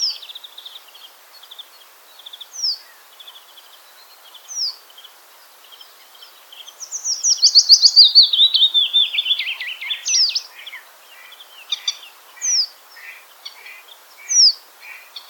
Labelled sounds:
Willow Warbler (Phylloscopus trochilus)
- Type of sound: song